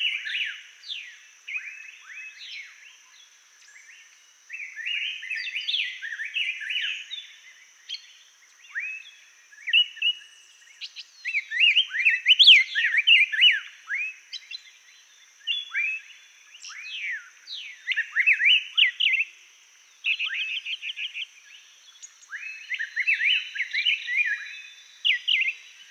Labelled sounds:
Yellow Grosbeak (Pheucticus chrysopeplus)
- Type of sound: song